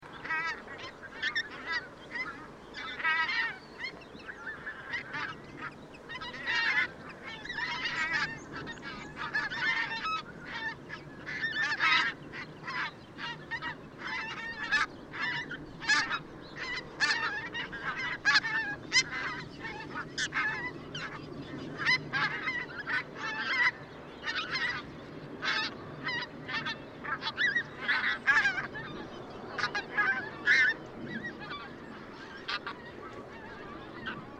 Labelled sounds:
Pink-footed Goose (Anser brachyrhynchus)
- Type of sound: flight call
- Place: Great Britain (near Burnham Overy Staithe), Norfolk, England, United Kingdom
- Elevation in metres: 10
- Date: 2019-10-18 08:00